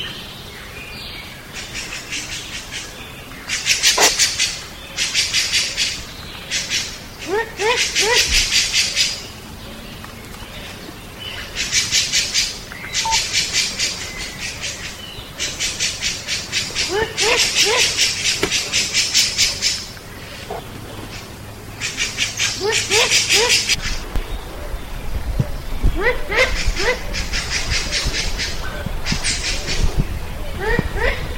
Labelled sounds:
Great Horned Owl (Bubo virginianus)
- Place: Leopoldo de Bulhões, Rio dos Bois, GO, Brazil
- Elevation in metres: 980
- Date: 2009-04-04 18:30